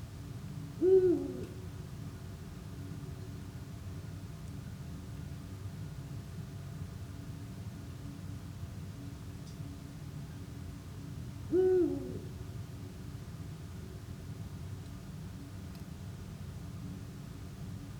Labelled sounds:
Eurasian Eagle-Owl (Bubo bubo)